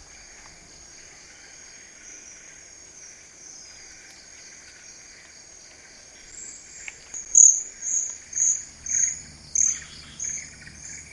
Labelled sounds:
Blue-eared Kingfisher (Alcedo meninting)
- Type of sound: call